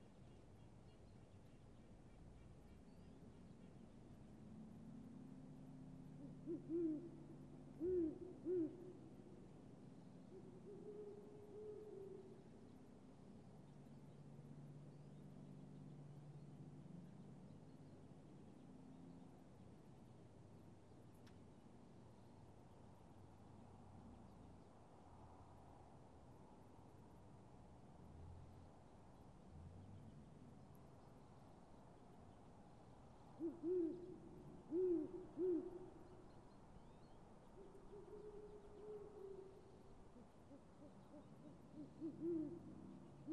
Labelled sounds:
Great Horned Owl (Bubo virginianus)
- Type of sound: call